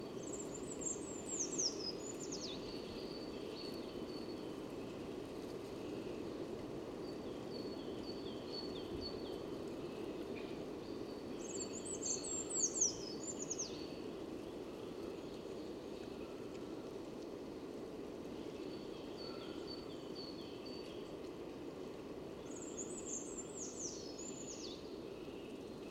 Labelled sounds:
Eurasian Treecreeper (Certhia familiaris)
- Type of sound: song
- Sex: male
- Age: adult
- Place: Villaines-la-Carelle, Sarthe, Pays de la Loire, France
- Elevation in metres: 300
- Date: 2021-02-21 11:00